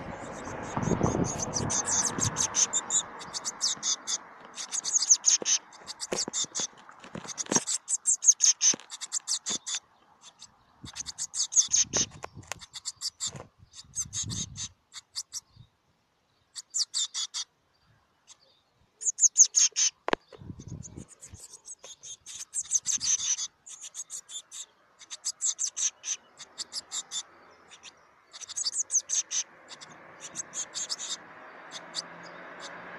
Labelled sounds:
Eurasian Blue Tit (Cyanistes caeruleus)
- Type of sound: young in the nest